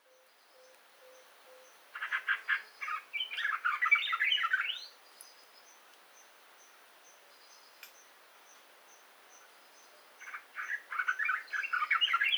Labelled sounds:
Little Greenbul (Eurillas virens)
- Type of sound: song
- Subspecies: erythroptera
- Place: Diembéring (écoparc), Oussouye, Casamance, Senegal
- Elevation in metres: 20
- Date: 2017-03-06 12:30